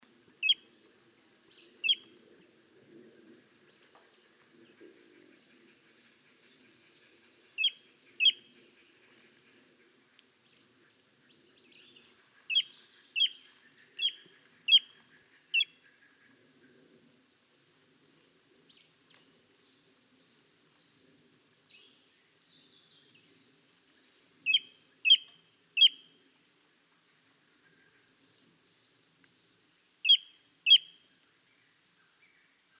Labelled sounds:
Grey-collared Becard (Pachyramphus major)
- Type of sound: call
- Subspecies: uropygialis
- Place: Rancho Santa Barbara, Sonora, Mexico
- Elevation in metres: 1200
- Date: 2018-05-13 06:28
- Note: male; RPB of itself, first time seen this morning after three recordings of natural bird but not seen; high in pines; flew a long way after this; third recording on XC (labelled 4th) of this territory this morning